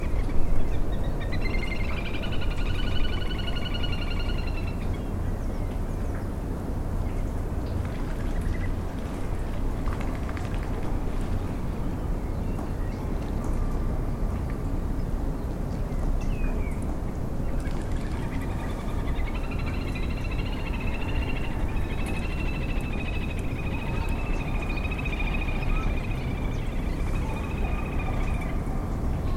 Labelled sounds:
Little Grebe (Tachybaptus ruficollis)
- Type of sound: song
- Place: Antwerpen, Antwerpen, Vlaams Gewest, Belgium
- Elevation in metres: 0
- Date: 2015-04-11 15:00